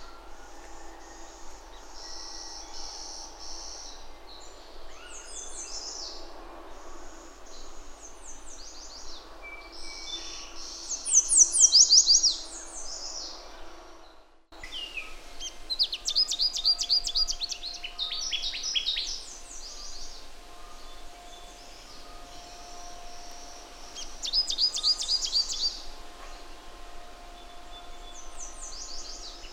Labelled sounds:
Connecticut Warbler (Oporornis agilis)
- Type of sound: song